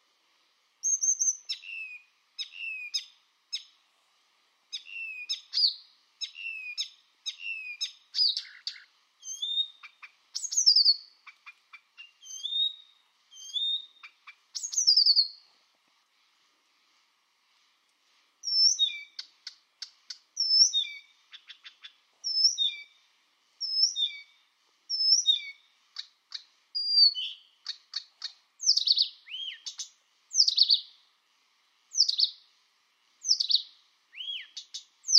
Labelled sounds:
Blyth's Reed Warbler (Acrocephalus dumetorum)
- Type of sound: song